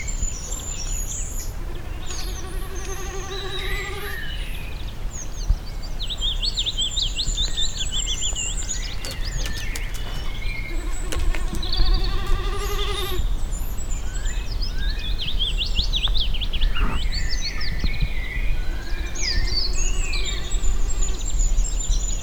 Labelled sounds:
Common Snipe (Gallinago gallinago)
- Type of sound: call
- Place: Cavan, Cavan, Ireland
- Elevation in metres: 80
- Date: 2013-05-06 12:30
- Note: medium-sized bird, soaring, never heard round here (northwest ireland)